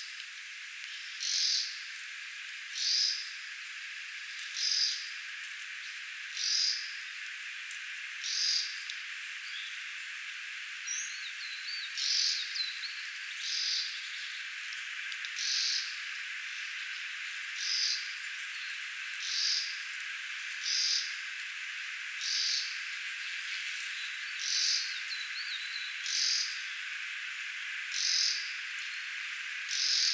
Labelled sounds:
Taiga Flycatcher (Ficedula albicilla)
- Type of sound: call